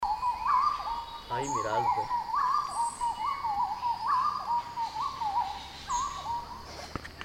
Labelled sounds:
Spotted Wood Quail (Odontophorus guttatus)
- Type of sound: song
- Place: Parque Nacional La Muralla, Olancho, Honduras
- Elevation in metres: 900
- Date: 2015-08-09 06:30